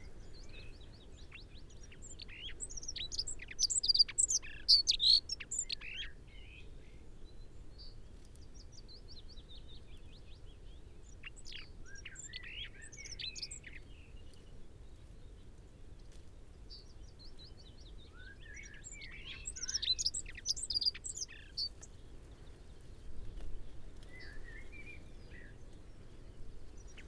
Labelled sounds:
Dunnock (Prunella modularis)